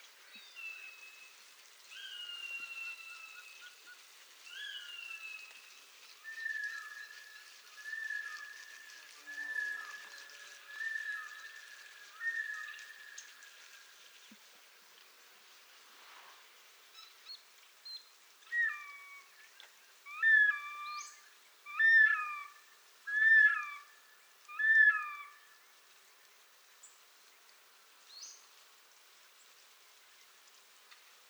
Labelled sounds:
Grey Hawk (Buteo plagiatus)
- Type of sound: song